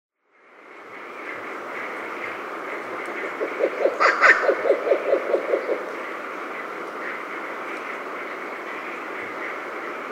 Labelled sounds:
Rufous-legged Owl (Strix rufipes)
- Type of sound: song
- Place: PN Puyehue-Aguas Calientes, X Región, Chile
- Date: 2018-12-03 21:30